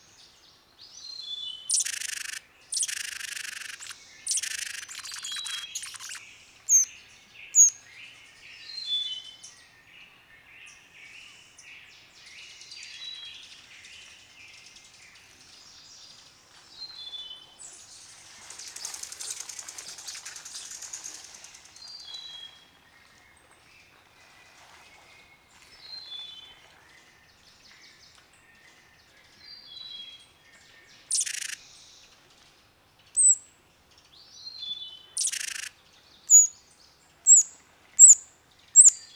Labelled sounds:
Amethyst-throated Mountaingem (Lampornis amethystinus)
- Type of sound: song